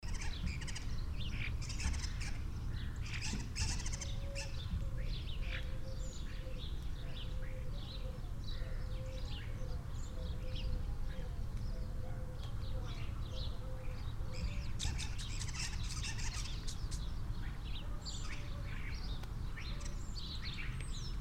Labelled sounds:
Common Starling (Sturnus vulgaris)
- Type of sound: call, flight call
- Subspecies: vulgaris
- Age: adult
- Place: Ryedale District (near Helperthorpe), North Yorkshire, England, United Kingdom
- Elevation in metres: 80
- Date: 2021-01-03 08:24
- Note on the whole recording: Starling calls ... SASS pointing skywards to Zoom H5 ... taken from extended recording ... background noise